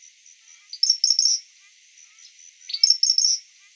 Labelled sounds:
Spotted Bush Warbler (Locustella thoracica)
- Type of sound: song
- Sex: male
- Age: adult
- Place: Tinsukia (near Erasuti N.C.), Upper Assam Division, Assam, India
- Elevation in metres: 140
- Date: 2024-02-10 16:00